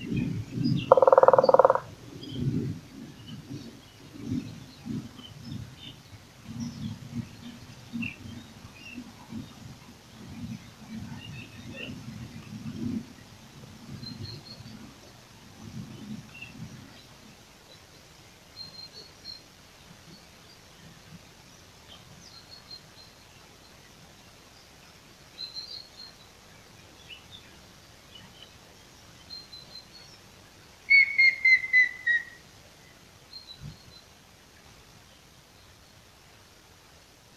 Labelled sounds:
Grey-headed Woodpecker (Picus canus)